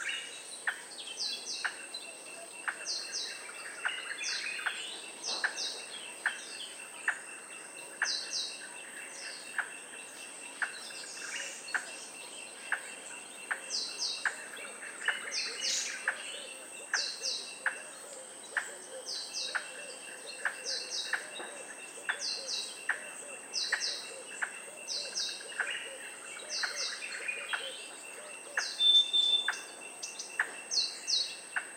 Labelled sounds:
Western Nicator (Nicator chloris)
- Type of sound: call